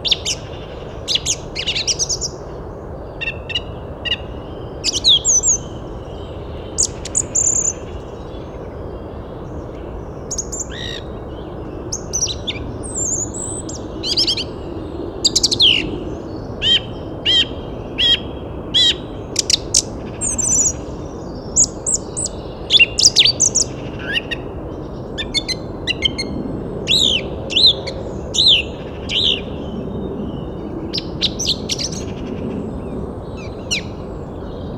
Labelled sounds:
Song Thrush (Turdus philomelos)